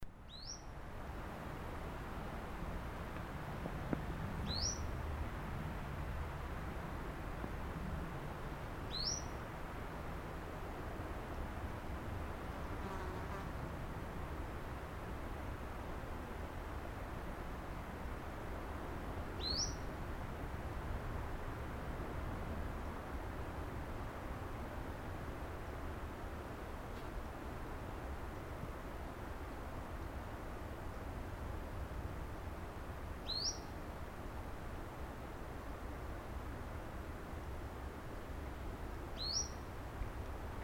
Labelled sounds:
Cordilleran Flycatcher (Empidonax occidentalis)
- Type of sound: call
- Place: Blackleaf Canyon Area, Teton County, Montana, United States
- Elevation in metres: 1700
- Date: 2016-07-23 13:40